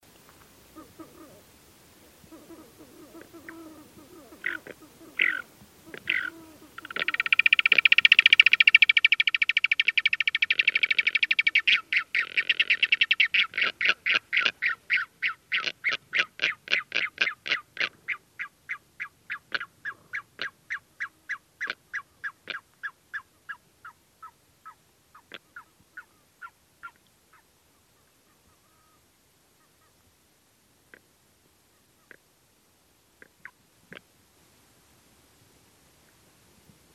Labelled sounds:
Flying Steamer Duck (Tachyeres patachonicus)
- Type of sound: call, song
- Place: Laguna Verde, Porvenir, XII Region, Chile
- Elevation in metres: 10
- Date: 2015-04-15 10:00
- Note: song and calls from pair. High pitched calls from male. Grunts from female